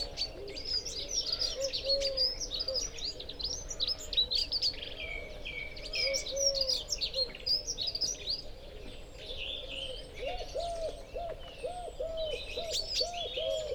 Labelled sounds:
Dunnock (Prunella modularis)